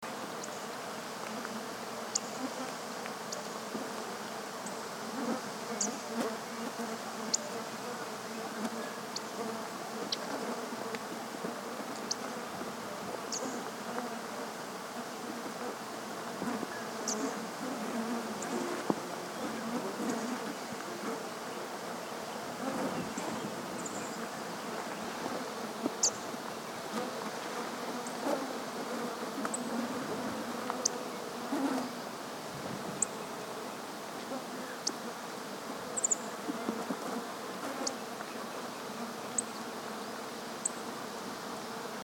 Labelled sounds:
Chestnut-eared Bunting (Emberiza fucata)
- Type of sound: call
- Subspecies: fucata
- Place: rayon imeni Lazo, Khabarovsk Krai, Russian Federation
- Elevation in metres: 100
- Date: 2013-06-18 13:30